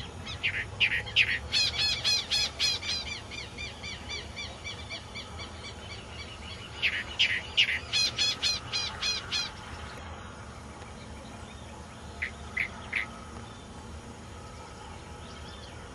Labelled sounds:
Chalk-browed Mockingbird (Mimus saturninus)
- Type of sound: song